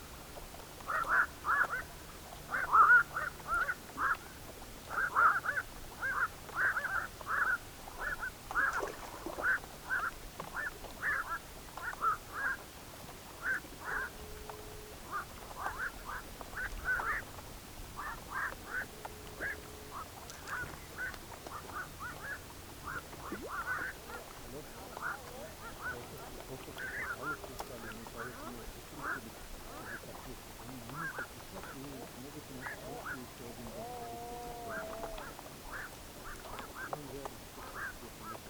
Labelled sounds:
Black-crowned Night Heron (Nycticorax nycticorax)
- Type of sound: nocturnal flight call